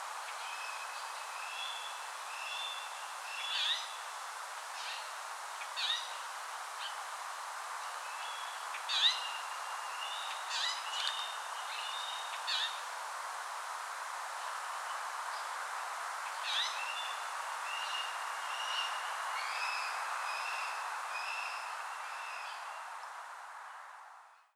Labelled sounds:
Harris's Hawk (Parabuteo unicinctus)
- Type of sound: call